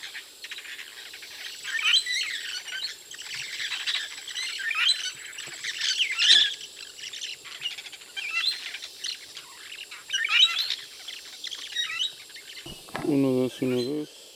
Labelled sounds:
Brown-hooded Parrot (Pyrilia haematotis)
- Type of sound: call